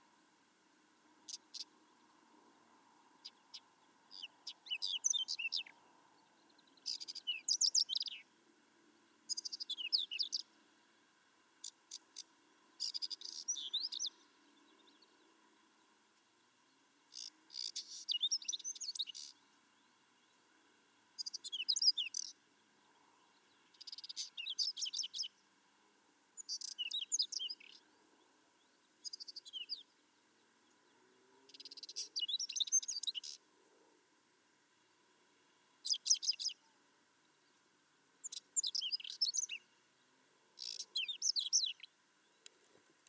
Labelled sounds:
Whinchat (Saxicola rubetra)
- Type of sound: song